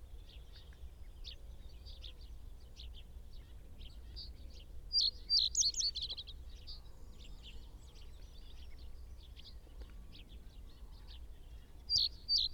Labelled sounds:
Common Reed Bunting (Emberiza schoeniclus)
- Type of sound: song